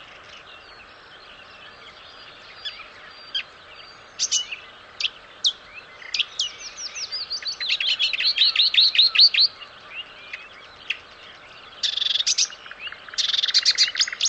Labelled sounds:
Marsh Warbler (Acrocephalus palustris)
- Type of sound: song